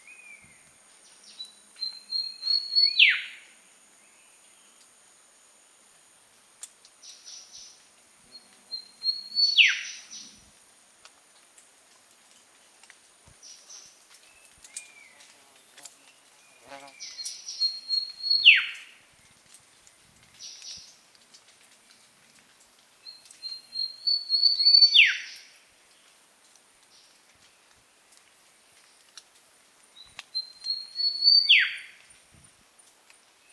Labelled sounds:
Mangrove Whistler (Pachycephala cinerea)
- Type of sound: song